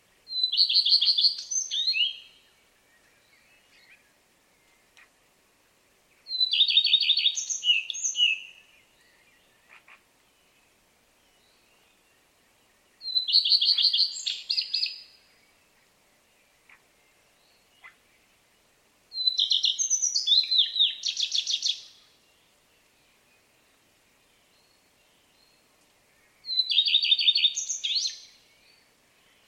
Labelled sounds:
Common Redstart (Phoenicurus phoenicurus)
- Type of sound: song